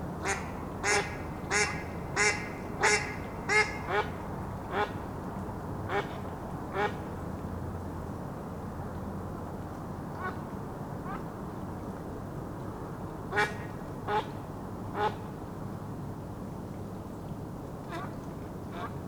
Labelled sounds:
Mallard (Anas platyrhynchos)
- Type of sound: call